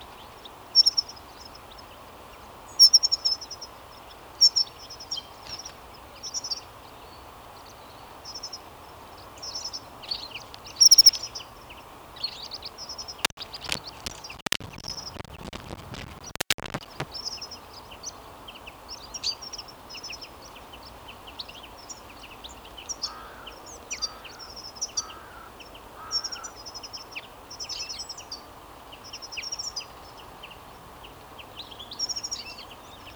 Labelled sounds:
Dunnock (Prunella modularis)
- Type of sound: call, flight call
- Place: Davron, Yvelines, Île-de-France, France
- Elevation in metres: 110
- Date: 2021-10-17 08:30
- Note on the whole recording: Sitting on the microphone !